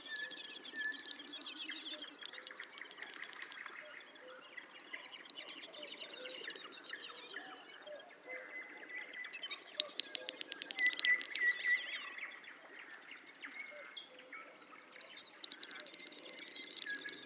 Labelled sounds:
Great Snipe (Gallinago media)
- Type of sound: song